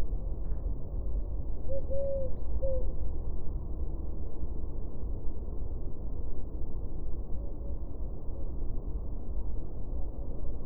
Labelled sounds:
Eurasian Collared Dove (Streptopelia decaocto)
- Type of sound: song